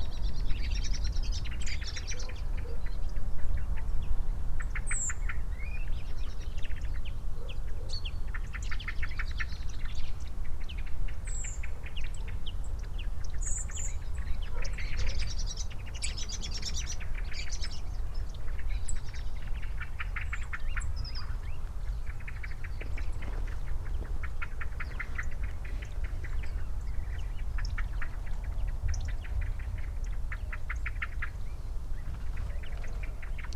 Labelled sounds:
Common Blackbird (Turdus merula)